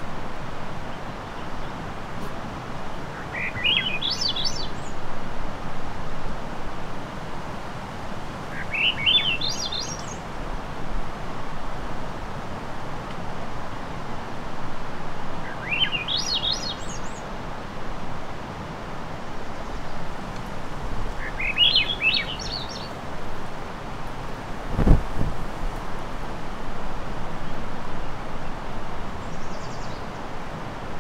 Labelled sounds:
Swainson's Thrush (Catharus ustulatus)
- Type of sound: song